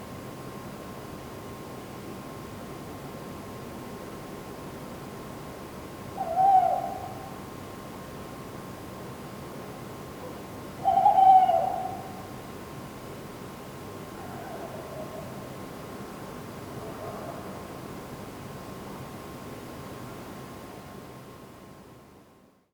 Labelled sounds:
Tawny Owl (Strix aluco)
- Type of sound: song